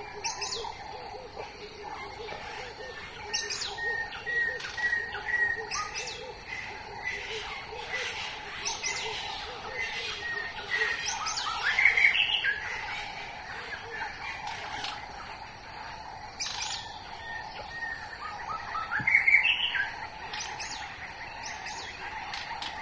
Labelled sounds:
White-browed Robin-Chat (Cossypha heuglini)
- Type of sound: song